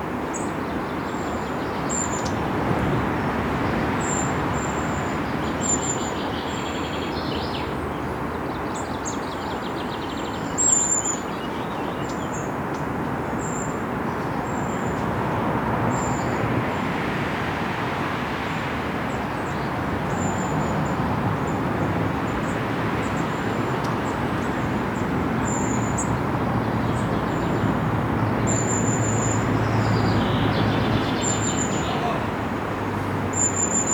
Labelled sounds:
Long-tailed Tit (Aegithalos caudatus)
- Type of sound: call